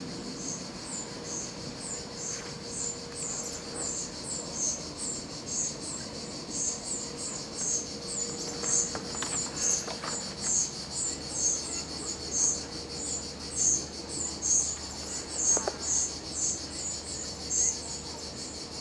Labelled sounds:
Mediterranean Flycatcher (Muscicapa tyrrhenica)
- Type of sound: call
- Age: adult, juvenile
- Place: Parc Natural de s'Albufera de Mallorca (near Muro), Illes Balears, Illes Balears, Spain
- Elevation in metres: 0
- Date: 2023-06-27 09:30
- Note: birds feeding in pines